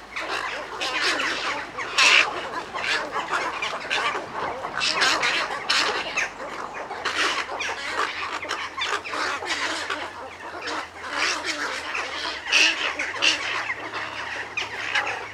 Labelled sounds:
Western Cattle Egret (Bubulcus ibis)